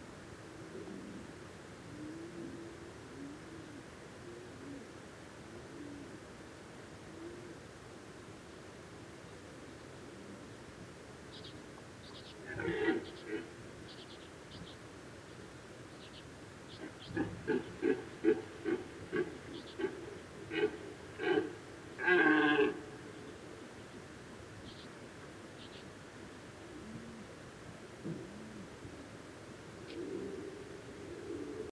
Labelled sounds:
Lesser Redpoll (Acanthis cabaret)